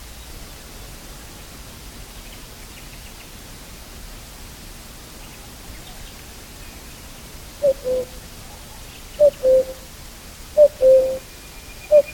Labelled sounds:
Common Cuckoo (Cuculus canorus)
- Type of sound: song